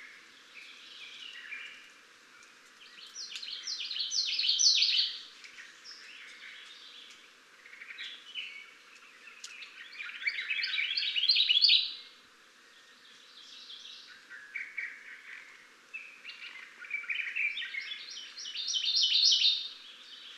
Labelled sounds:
Laura's Woodland Warbler (Phylloscopus laurae)
- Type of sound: song